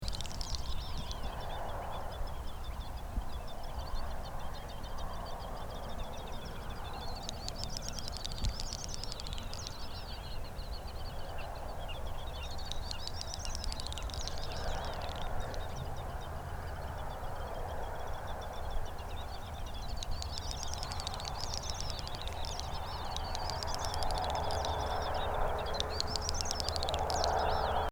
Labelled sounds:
Great Snipe (Gallinago media)
- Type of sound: song
- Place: Tähtvere Parish, Tartu maakond, Estonia
- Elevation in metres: 30
- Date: 2015-05-10 23:00